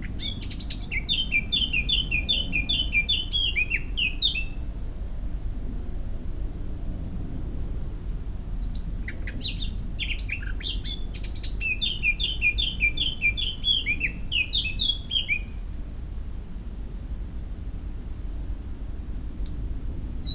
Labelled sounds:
Eurasian Blackcap (Sylvia atricapilla)
- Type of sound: song